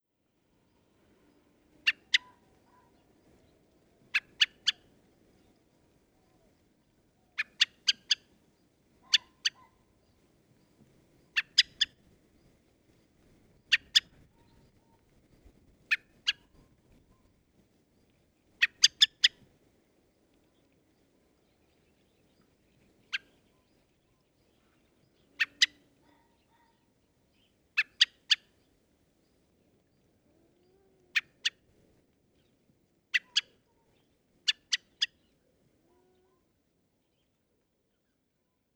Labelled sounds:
Naumann's Thrush (Turdus naumanni)
- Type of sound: call
- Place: Muraviovka Park, Russian Federation
- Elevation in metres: 120
- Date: 2016-04-21 17:53
- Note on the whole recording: other call type at 0:38